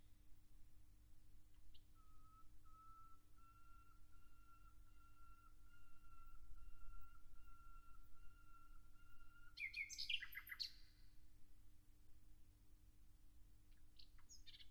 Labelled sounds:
Common Nightingale (Luscinia megarhynchos)
- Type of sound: song